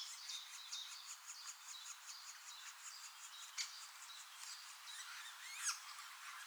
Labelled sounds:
Middle Spotted Woodpecker (Dendrocoptes medius)
- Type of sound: begging call, call
- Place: Corlay, France
- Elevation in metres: 220
- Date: 2023-05-23 12:30